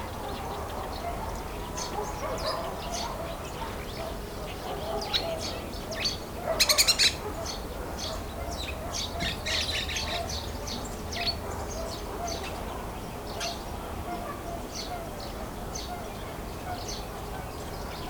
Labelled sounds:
Daurian Starling (Agropsar sturninus)